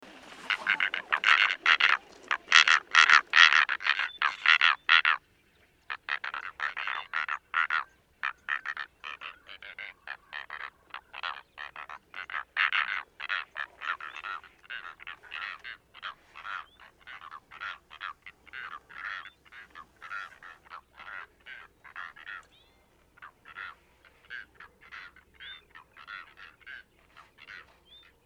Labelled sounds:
Blue Korhaan (Eupodotis caerulescens)
- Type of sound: call
- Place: Fickland Pan, Mpumalanga, South Africa
- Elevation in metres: 1800
- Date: 2015-09-21 15:00
- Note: calls from a flock of four birds flushing off an open area with medium-height grass